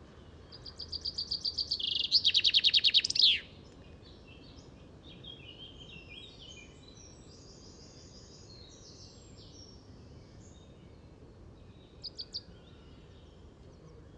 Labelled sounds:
Common Chaffinch (Fringilla coelebs)
- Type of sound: song